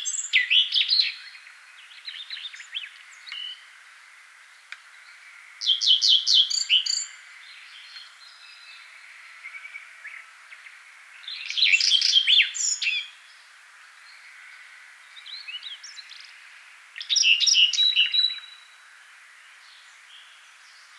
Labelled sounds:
Common Redstart (Phoenicurus phoenicurus)
- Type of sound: song